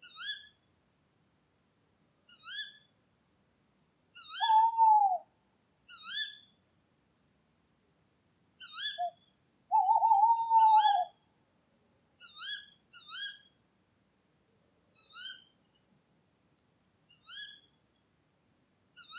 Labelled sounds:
Tawny Owl (Strix aluco)